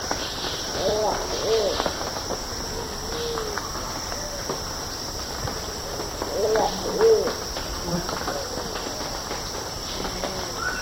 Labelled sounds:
Wompoo Fruit Dove (Ptilinopus magnificus)
- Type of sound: song
- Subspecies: poliurus
- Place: Waropen Atas, Papua, Indonesia
- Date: 2007-05-03 07:34